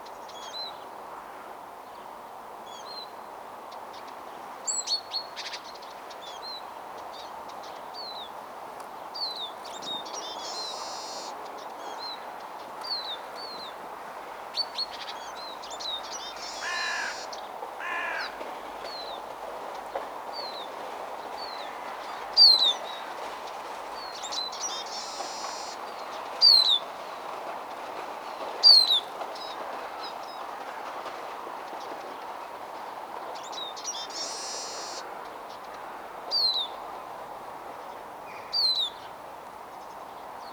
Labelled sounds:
Eurasian Siskin (Spinus spinus)